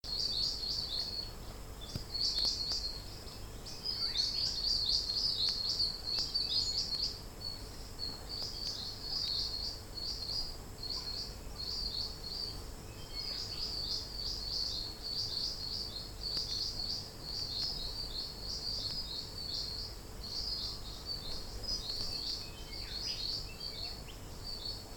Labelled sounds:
Eastern Spinebill (Acanthorhynchus tenuirostris)
- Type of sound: call, flight call, song
- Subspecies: cairnsensis
- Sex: male
- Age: adult
- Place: Topaz, Tablelands Regional, Queensland, Australia
- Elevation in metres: 750
- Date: 2022-10-27 06:30
- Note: Feeding on red Passiflora flowers by veranda